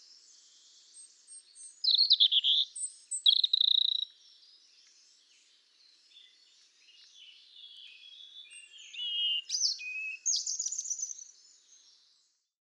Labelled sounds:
European Robin (Erithacus rubecula)
- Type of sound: song